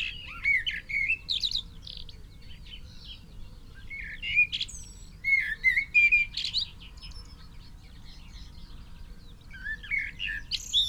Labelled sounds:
Common Blackbird (Turdus merula)